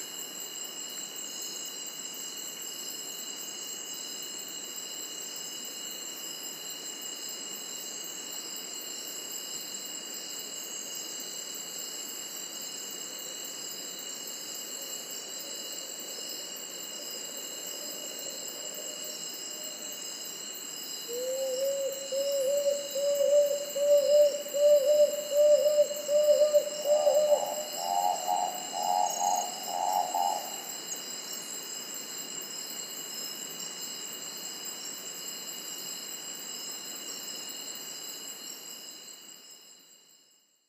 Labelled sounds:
Marbled Frogmouth (Podargus ocellatus)
- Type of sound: song